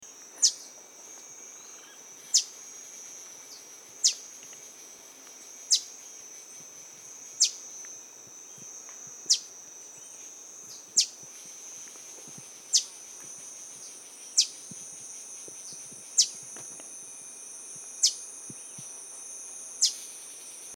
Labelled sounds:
Green Honeycreeper (Chlorophanes spiza)
- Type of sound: call
- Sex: female
- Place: Gran Pajonal near Oventeni, Peru
- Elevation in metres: 1000
- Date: 2013-09-28 16:46
- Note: Another high quality species, grrr... Highpass 250Hz, volume up